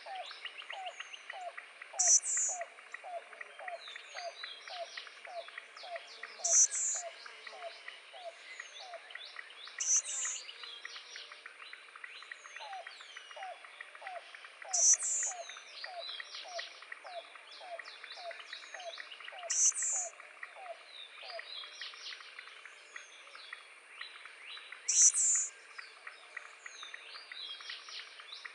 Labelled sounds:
Yellow-billed Cuckoo (Coccyzus americanus)